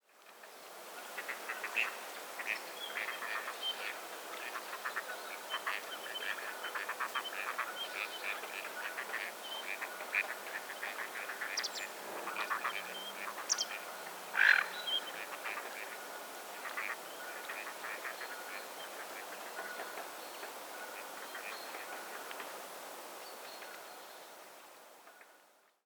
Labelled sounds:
Gadwall (Mareca strepera)
- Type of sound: flight call
- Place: Kallvik, Helsinki, Uusimaa, Finland
- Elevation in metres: 0
- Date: 2021-09-21 08:10